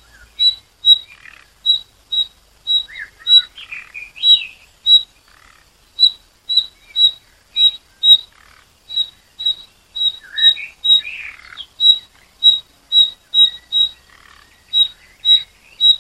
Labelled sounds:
Common Nightingale (Luscinia megarhynchos)
- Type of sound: call